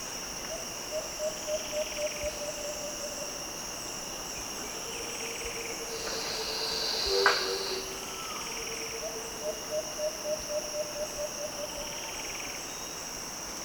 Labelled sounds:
White-eared Brown Dove (Phapitreron leucotis)
- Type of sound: song
- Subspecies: brevirostris
- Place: Rajah Sikatuna NP, Bohol, Philippines
- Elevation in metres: 380
- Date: 2014-03-18